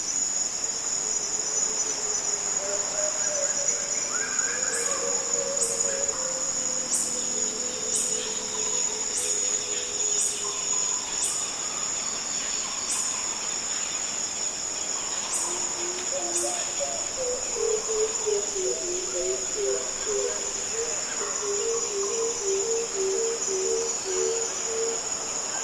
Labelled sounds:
Bay Coucal (Centropus celebensis)
- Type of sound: call
- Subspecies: celebensis
- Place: Tangkoko Nature Reserve, Sulawesi, Indonesia
- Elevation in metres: 10
- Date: 2013-09-19 08:00
- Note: A few distant birds